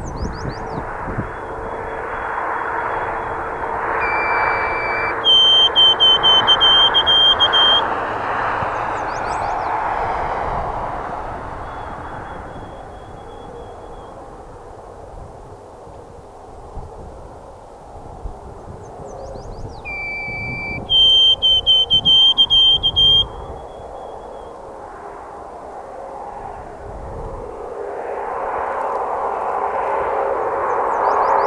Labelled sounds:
White-throated Sparrow (Zonotrichia albicollis)
- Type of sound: song